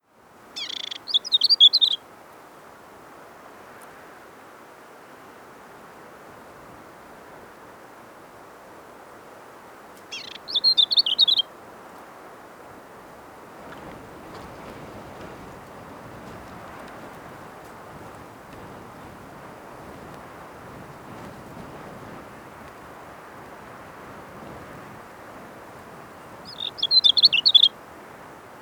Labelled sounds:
African Desert Warbler (Curruca deserti)
- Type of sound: song, subsong
- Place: Ksar Ghilane, Douz, Kebili, Tunisia
- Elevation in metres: 220
- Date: 2016-02-16 13:15